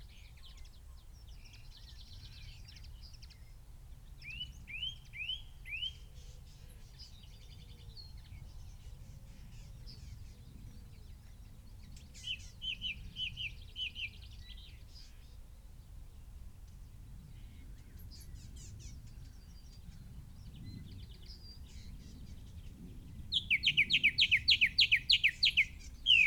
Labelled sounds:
Song Thrush (Turdus philomelos)
- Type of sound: song